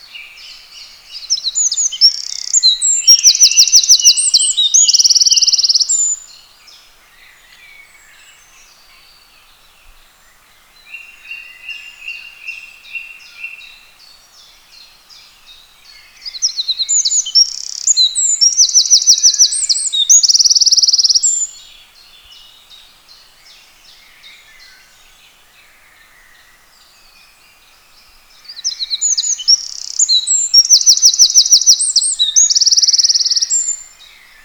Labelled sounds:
Eurasian Wren (Troglodytes troglodytes)
- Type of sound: song